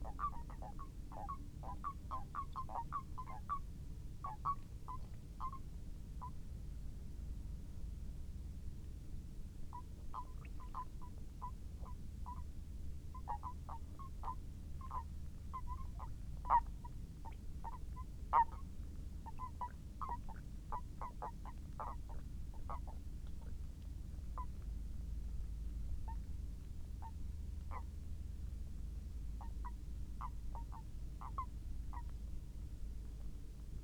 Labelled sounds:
Common Toad (Bufo bufo)
- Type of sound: advertisement call